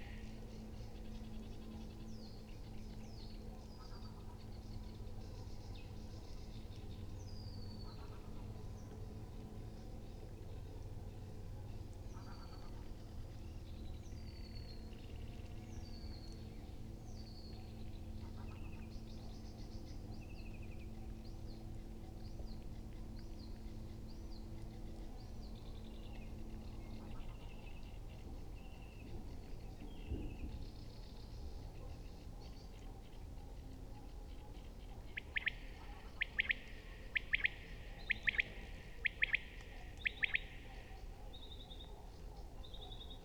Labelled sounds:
Common Quail (Coturnix coturnix)
- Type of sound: song